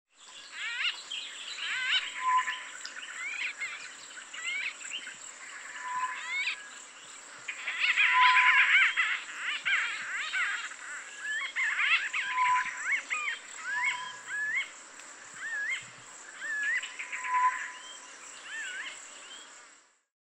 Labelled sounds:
White-fronted Bee-eater (Merops bullockoides)